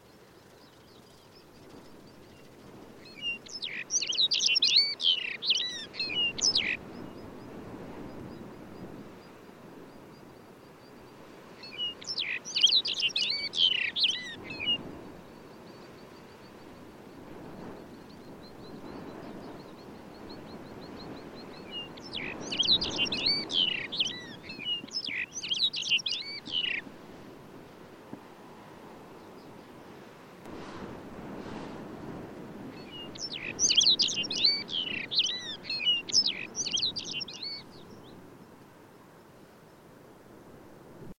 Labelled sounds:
Lapland Longspur (Calcarius lapponicus)